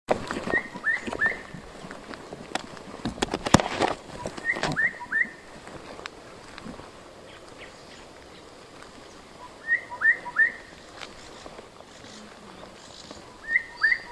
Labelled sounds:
Doherty's Bushshrike (Telophorus dohertyi)
- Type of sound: call
- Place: School Trail, Ruhija, Bwindi Impenetrable Forest, Uganda
- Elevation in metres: 2300
- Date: 2012-06-03 17:00